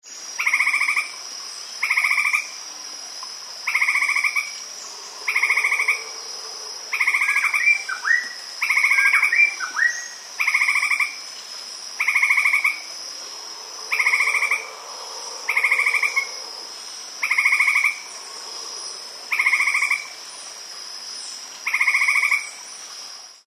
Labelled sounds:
White-crowned Tapaculo (Scytalopus atratus)
- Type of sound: song
- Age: adult
- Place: PRN Barbas -Bremen // Sendero Yarumal, Colombia
- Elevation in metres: 1700
- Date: 2019-08-01 09:30